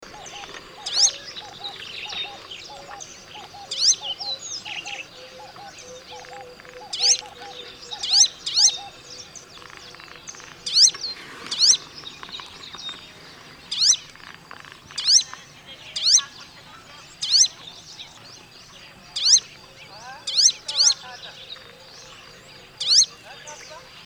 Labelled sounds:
Pygmy Sunbird (Hedydipna platura)
- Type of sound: call
- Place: Gambela, Dembidolo Road, Ethiopia
- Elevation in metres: 550
- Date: 2014-12-15 09:20
- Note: natural vocalization; calls from a single female bird moving through high in dense dry forest